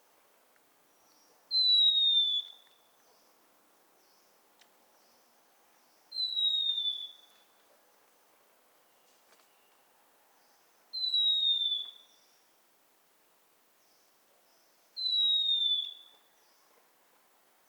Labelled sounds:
Eyebrowed Wren-Babbler (Napothera epilepidota)
- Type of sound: song
- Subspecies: davisoni
- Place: Doi Suthep-Pui NP, Thailand
- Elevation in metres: 1600
- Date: 2018-11-26 08:46